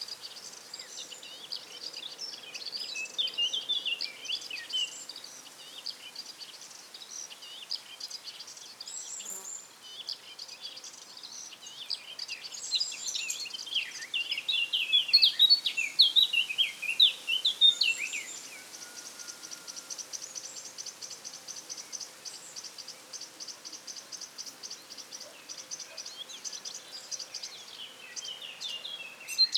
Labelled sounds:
Eurasian Blackcap (Sylvia atricapilla)
- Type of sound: song